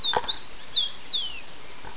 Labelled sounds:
Rufous-collared Sparrow (Zonotrichia capensis)
- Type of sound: song
- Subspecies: subtorquata
- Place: Rio Bonito de Baixo - Nova Friburgo - RJ, Brazil
- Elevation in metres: 850
- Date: 2013-11-10 14:00